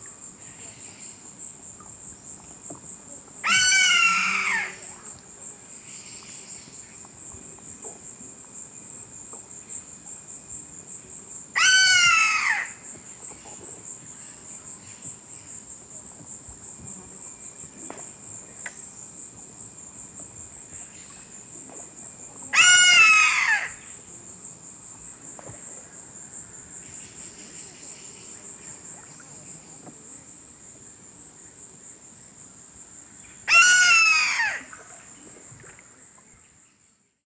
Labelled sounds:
Black Caracara (Daptrius ater)
- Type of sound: call